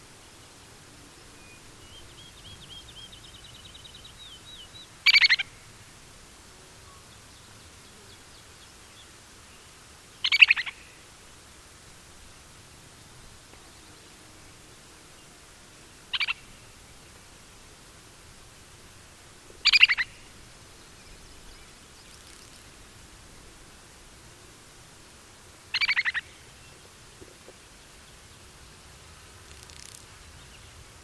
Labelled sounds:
Upland Sandpiper (Bartramia longicauda)
- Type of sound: call